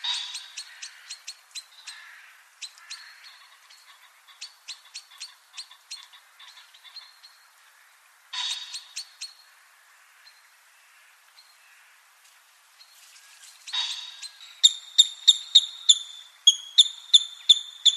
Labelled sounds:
Water Rail (Rallus aquaticus)
- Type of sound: call